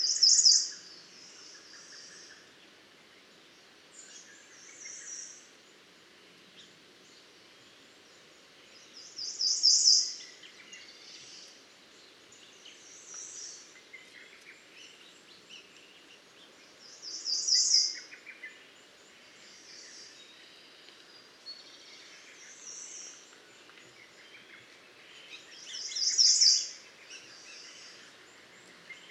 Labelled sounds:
Ijima's Leaf Warbler (Phylloscopus ijimae)
- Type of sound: song